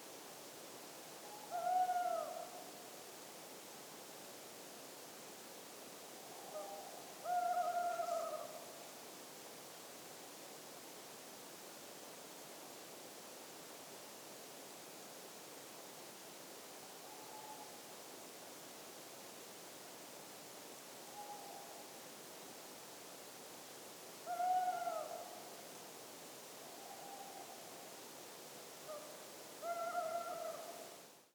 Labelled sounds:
Tawny Owl (Strix aluco)
- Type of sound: song